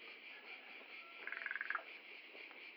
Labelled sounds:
Hooded Crow (Corvus cornix)
- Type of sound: aberrant, call
- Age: adult
- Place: Rosumarinu, Porto-Vecchio, France
- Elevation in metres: 10
- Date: 2023-07-03 09:30
- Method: in the hand
- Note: atypical call